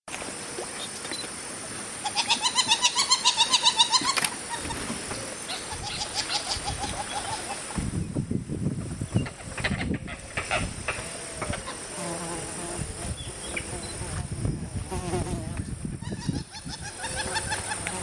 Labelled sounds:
Wattled Jacana (Jacana jacana)
- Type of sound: call
- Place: Los Llanos, Apure, Venezuela
- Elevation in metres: 90
- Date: 2007-04-04 00:00